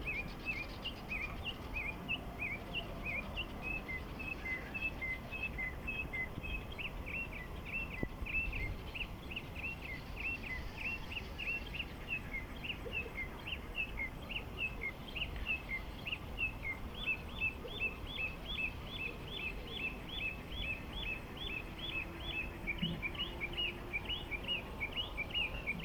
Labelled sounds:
African Thrush (Turdus pelios)
- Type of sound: song